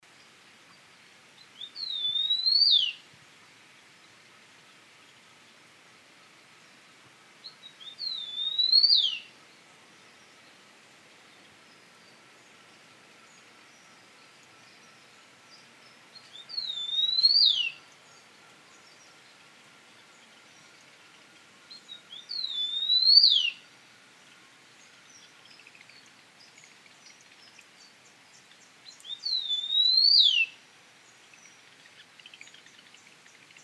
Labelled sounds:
Sunda Bush Warbler (Horornis vulcanius)
- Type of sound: song
- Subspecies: oreophilus
- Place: Mount Kinabalu, Sabah, Borneo, Malaysia
- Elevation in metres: 3600
- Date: 2008-07-05